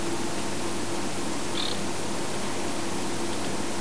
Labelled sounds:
Baillon's Crake (Zapornia pusilla)
- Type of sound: nocturnal flight call
- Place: Tierra de Mérida - Vegas Bajas (near Don Álvaro), Badajoz, Extremadura, Spain
- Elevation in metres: 260
- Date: 2020-04-21 01:40
- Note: Heading N between rain showers. Wind calm, slight southerly